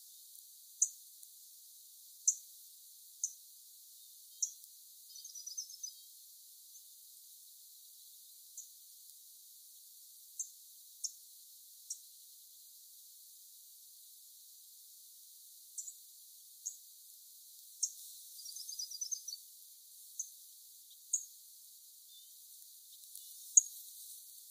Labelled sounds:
Orange-crowned Warbler (Leiothlypis celata)
- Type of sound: call
- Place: Blythe, Riverside County, California, United States
- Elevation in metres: 90
- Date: 2020-04-01 07:30
- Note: Call notes with some quiet singing